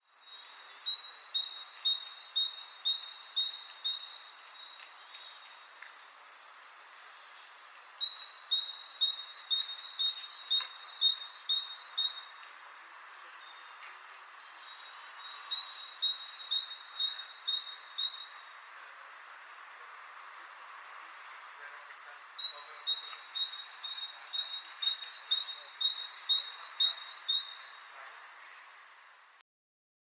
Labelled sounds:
Great Tit (Parus major)
- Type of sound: song
- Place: Langgewann, Heidelberg, Baden-Württemberg, DE (49.422, 8.678), Germany
- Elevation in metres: 110
- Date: 2021-03-23 14:25